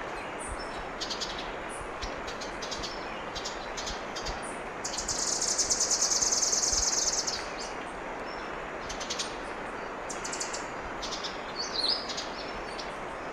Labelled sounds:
Golden-hooded Tanager (Stilpnia larvata)